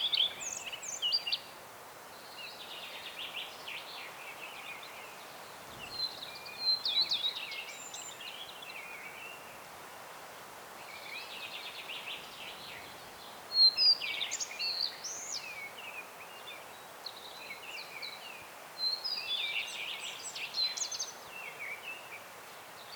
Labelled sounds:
Common Redstart (Phoenicurus phoenicurus)
- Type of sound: song